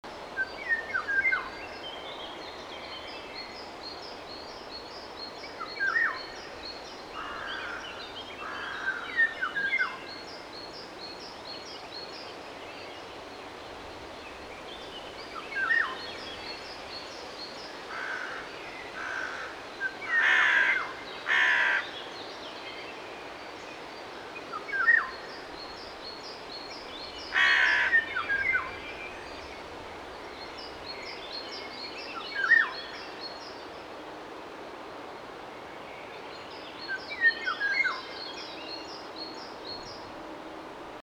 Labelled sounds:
Eurasian Golden Oriole (Oriolus oriolus)
- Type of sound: song
- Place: Warszawa, Wyścigi, Poland
- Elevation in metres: 100
- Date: 2012-05-25 04:00